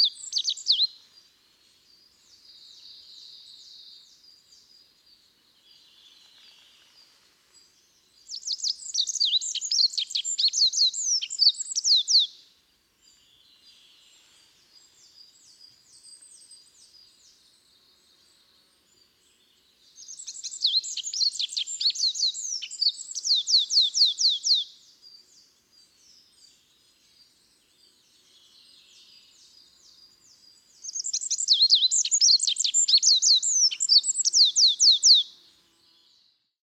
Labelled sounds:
Olive-backed Pipit (Anthus hodgsoni)
- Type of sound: song